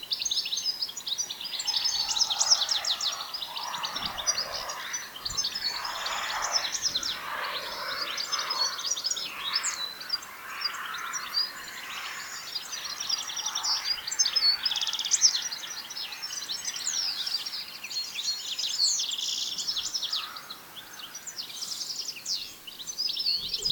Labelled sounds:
European Goldfinch (Carduelis carduelis)
- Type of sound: song